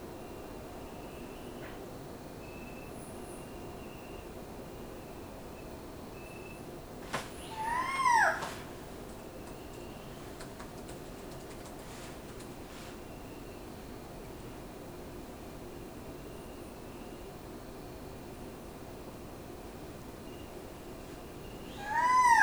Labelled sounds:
Black-banded Owl (Strix huhula)
- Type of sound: call